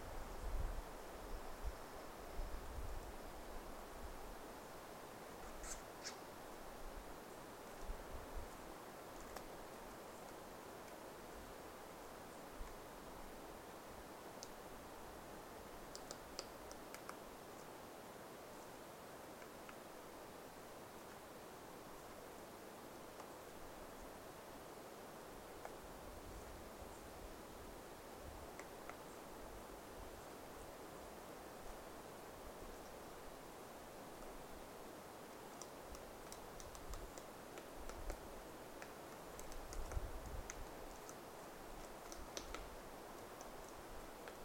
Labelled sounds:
Eurasian Three-toed Woodpecker (Picoides tridactylus)